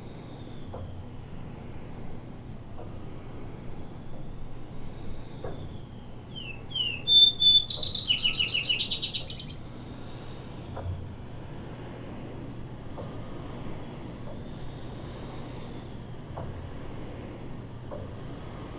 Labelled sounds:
Vesper Sparrow (Pooecetes gramineus)
- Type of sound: song